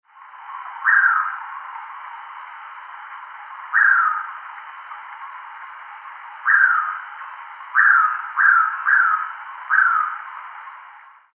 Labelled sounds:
Ocellated Poorwill (Nyctiphrynus ocellatus)
- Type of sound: song
- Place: Ita Pyta, Caaguazu, Paraguay
- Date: 2001-08-10